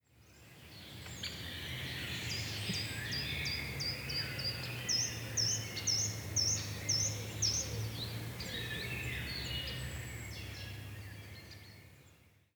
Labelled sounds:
Short-toed Treecreeper (Certhia brachydactyla)
- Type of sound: call
- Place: Naturpark Stromberg-Heuchelberg, Baden-Württemberg, Germany
- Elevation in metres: 400
- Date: 2020-04-10 20:04
- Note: Unattended recording from frequently used forest track in mixed forest. High-pass filter 75 Hz 48 dB, Volume +10 dB. Equipment: Sony PCM-D100. Extract of XC598775. Not exact location due to conservation